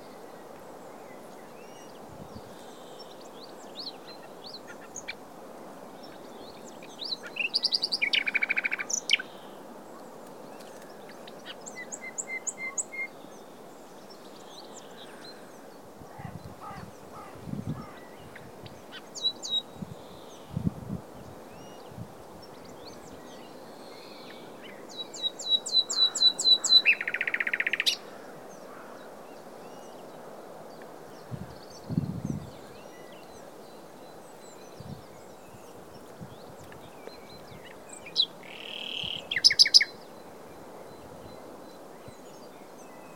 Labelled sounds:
Common Nightingale (Luscinia megarhynchos)
- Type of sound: song